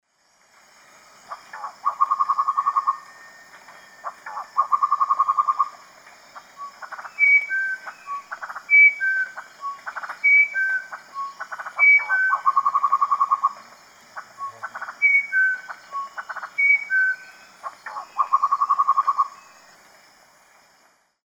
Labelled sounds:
Song Wren (Cyphorhinus phaeocephalus)
- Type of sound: duet
- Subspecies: phaeocephalus
- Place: Esmeraldas: Playa de Oro, foothill zone ca. 7 km E of village, Río Santiago, Ecuador
- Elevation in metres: 150
- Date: 1997-07-28